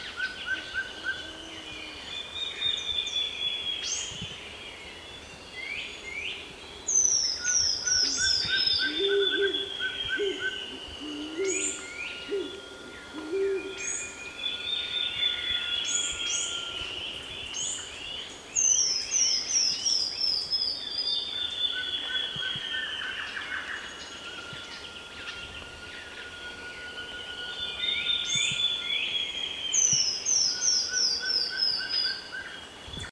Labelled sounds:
White-eyed Stipplethroat (Epinecrophylla leucophthalma)
- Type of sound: song